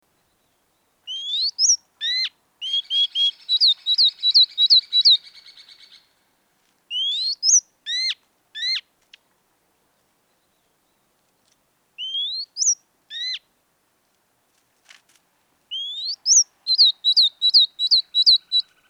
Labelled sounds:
Masked Gnatcatcher (Polioptila dumicola)
- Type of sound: song
- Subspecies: saturata
- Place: Rio Mizque canyon mouth, W Saipina, Santa Cruz, Bolivia
- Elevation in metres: 1400
- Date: 2013-08-17 10:20
- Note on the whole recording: song from the same bird as in XC189903, in response to playback